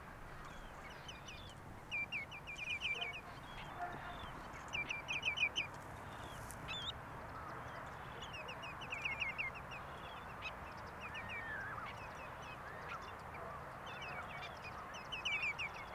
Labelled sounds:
Common Greenshank (Tringa nebularia)
- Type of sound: call, flight call
- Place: Gmina Rydzyna (near Dąbcze), leszczyński, Wielkopolskie, Poland
- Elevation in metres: 90
- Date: 2020-09-11 18:30
- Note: Small water reservoir with muddy sandbanks. Recorder Zoom H1N. No edit